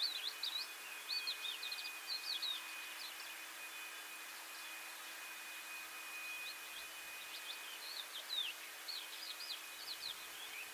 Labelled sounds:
Crested Lark (Galerida cristata)
- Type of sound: song